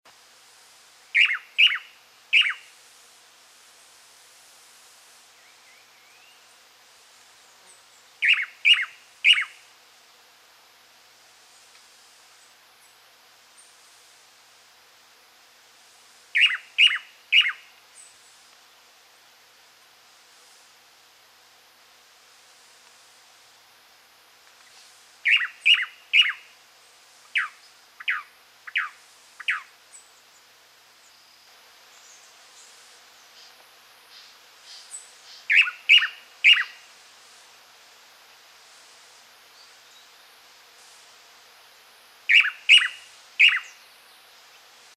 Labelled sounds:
Blue Manakin (Chiroxiphia caudata)
- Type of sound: call
- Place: Cimento Rio Branco, Rio Branco do Sul, Paraná, Brazil
- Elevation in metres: 1020
- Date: 1995-02-19 11:55
- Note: DCB 064-14A